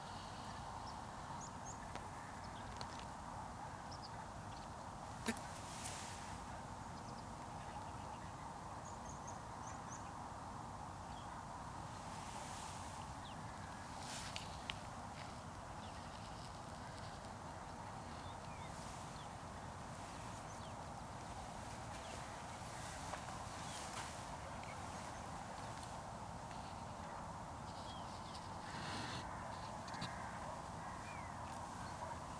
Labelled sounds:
Lapland Longspur (Calcarius lapponicus)
- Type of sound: flight call